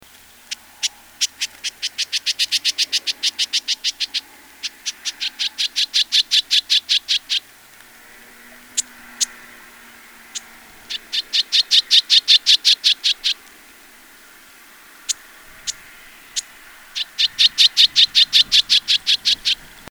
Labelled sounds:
Lesser Grass Finch (Emberizoides ypiranganus)
- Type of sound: canto
- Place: Alto Palácio (ICMBio), Serra do Cipo-MG, Minas Gerais, Brazil
- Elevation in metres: 1360
- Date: 2016-10-04 11:00
- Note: habitat:Campo Rupestre; recorder:Sony PCM-M10; microphone:Sennheiser ME-066; volume setting:6.; weather:Nublado